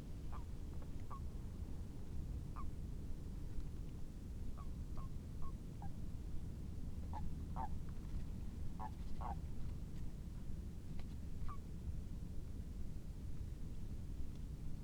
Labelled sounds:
Common Toad (Bufo bufo)
- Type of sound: advertisement call